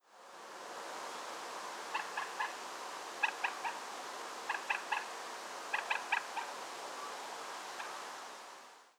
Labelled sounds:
Common Moorhen (Gallinula chloropus)
- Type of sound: nocturnal flight call
- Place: Middelfart, Denmark
- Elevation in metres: 10
- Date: 2020-04-05 21:45